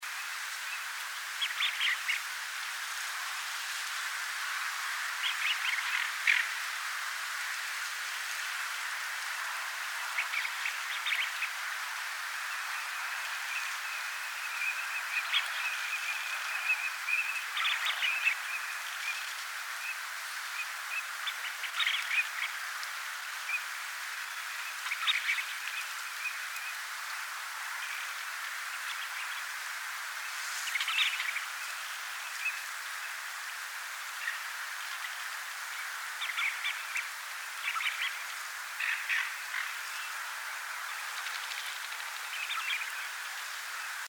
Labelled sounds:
Tufted Duck (Aythya fuligula)
- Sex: male
- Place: Police, Western Pomerania, Poland
- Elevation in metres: 0
- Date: 2020-02-25 13:00
- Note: courtship of a few male and female